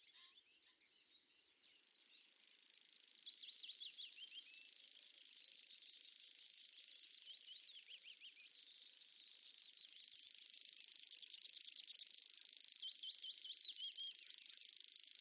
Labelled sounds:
Common Grasshopper Warbler (Locustella naevia)
- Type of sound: song